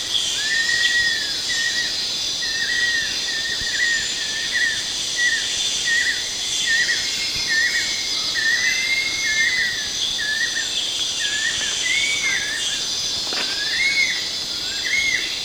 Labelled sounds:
Banded Kingfisher (Lacedo pulchella)
- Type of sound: song